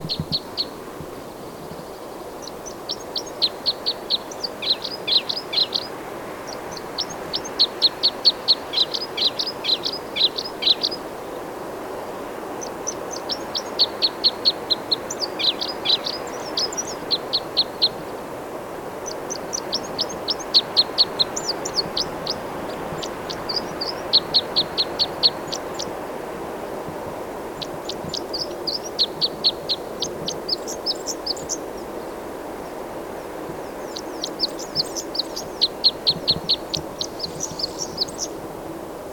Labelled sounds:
Red Crossbill (Loxia curvirostra)
- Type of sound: flight call
- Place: Wright Station Road, near Lac La Hache, Cariboo, British Columbia, Canada
- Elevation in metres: 850
- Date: 2019-04-01 11:11
- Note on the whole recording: Recorded in an area with extensive Douglas-fir with scattered aspens. Equipment: Sony PCM-M10 recorder, Sennheiser ME62 microphone, and a Telinga 22 inch parabola hand-held